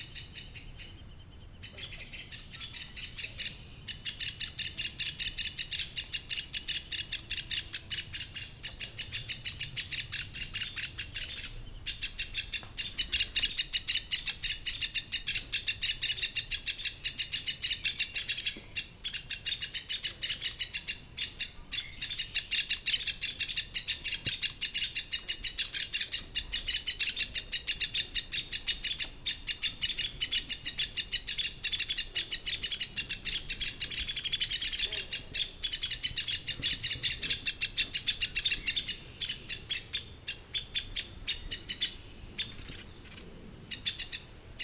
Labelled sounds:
Downy Woodpecker (Dryobates pubescens)
- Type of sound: alarm call